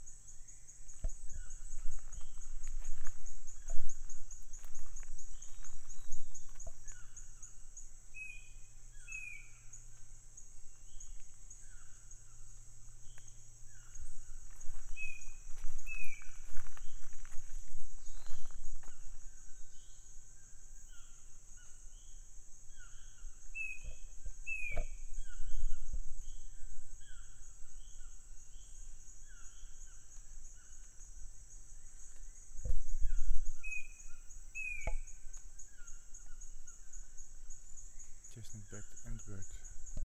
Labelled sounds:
Chestnut-backed Antbird (Poliocrania exsul)
- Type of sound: call